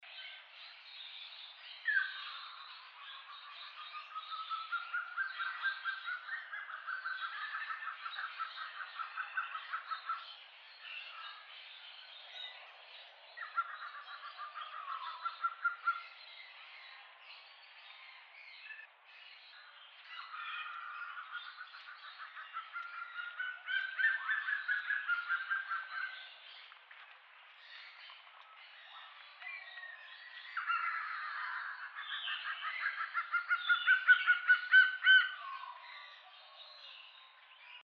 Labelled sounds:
Bonelli's Eagle (Aquila fasciata)
- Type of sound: song
- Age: adult
- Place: Shanghai Zoo, Shanghai Shi, China
- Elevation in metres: 10
- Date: 2021-01-14 16:57
- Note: Captive bird